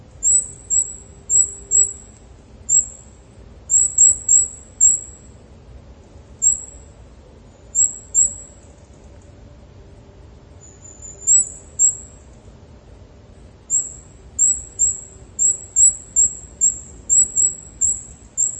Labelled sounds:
Goldcrest (Regulus regulus)
- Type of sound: call
- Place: Gmina Włoszakowice (near Włoszakowice), leszczyński, Greater Poland Voivodeship, Poland
- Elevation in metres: 130
- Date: 2022-08-19 19:30
- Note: Edge of pine forest with some spruce